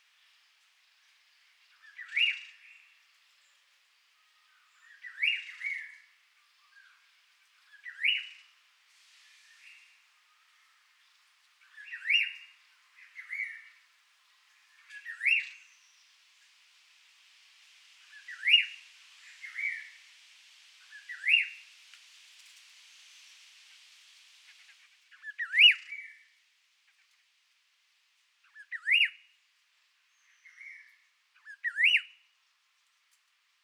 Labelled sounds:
Silver-eared Laughingthrush (Trochalopteron melanostigma)
- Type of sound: call